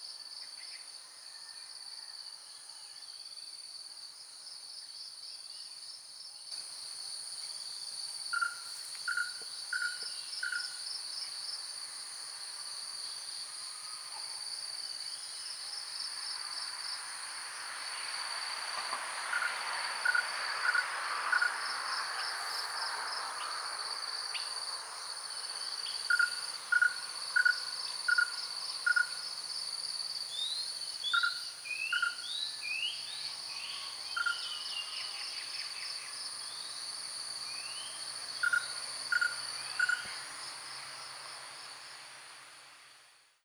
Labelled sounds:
Greater Racket-tailed Drongo (Dicrurus paradiseus)
- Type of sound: call